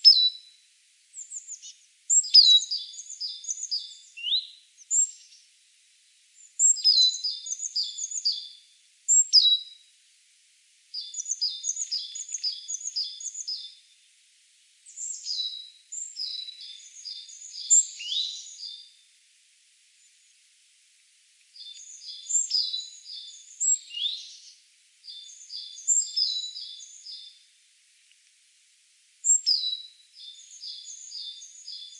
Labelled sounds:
Great Tit (Parus major)